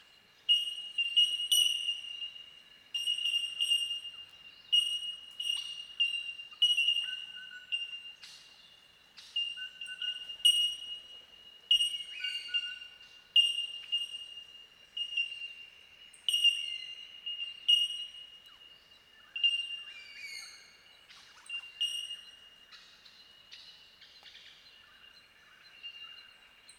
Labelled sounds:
Bell Miner (Manorina melanophrys)
- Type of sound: call
- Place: Palm Grove, New South Wales, Australia
- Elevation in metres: 40
- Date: 2013-07-18 17:30